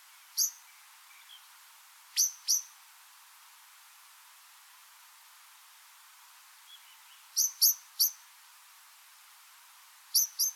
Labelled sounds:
Common Blackbird (Turdus merula)